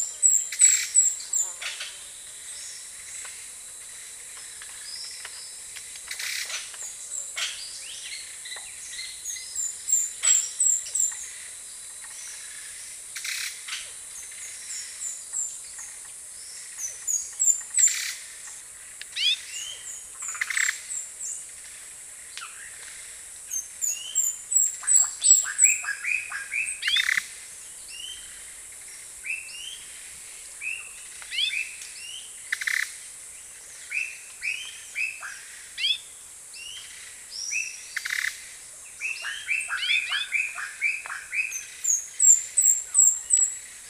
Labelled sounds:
Speckled Spinetail (Cranioleuca gutturata)
- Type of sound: song